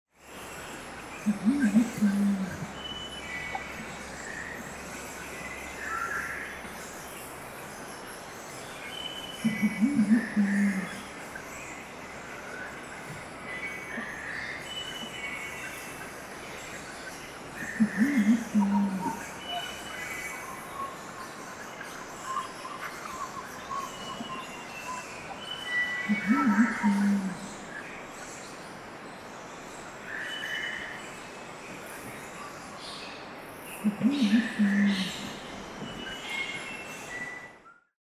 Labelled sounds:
Pinon's Imperial Pigeon (Ducula pinon)
- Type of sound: song
- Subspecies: jobiensis
- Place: Baiyer River Wildlife Sanctuary, Western Highlands Province, Papua New Guinea
- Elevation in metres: 1170
- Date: 2013-11-15 07:15
- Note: An unusually high elevation for this species. This is the record reported in Beehler and Pratt (2016)